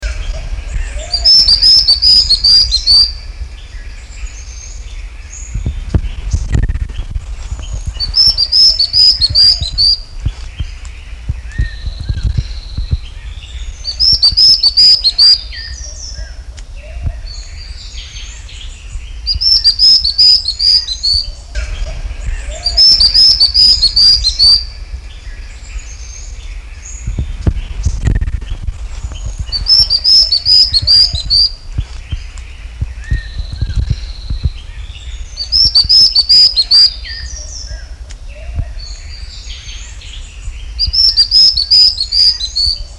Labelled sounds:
White-bibbed Antbird (Myrmoderus loricatus)
- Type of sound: song
- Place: Estación Experimental Ubatuba, Ubatuba, São Paulo, Brazil
- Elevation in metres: 10
- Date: 2001-10-22 08:00
- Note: This ID of this recording has not yet been independently confirmed